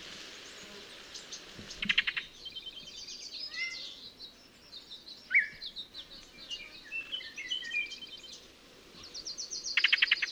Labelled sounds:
Yellow-breasted Chat (Icteria virens)